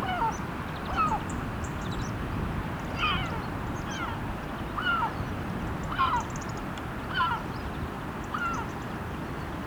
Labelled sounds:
Yellow-legged Gull (Larus michahellis)
- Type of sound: flight call
- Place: Vila Nova de Cacela (near Tavira), Vila Real de Santo António, Faro, Portugal
- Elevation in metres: 0
- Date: 2019-10-27 08:23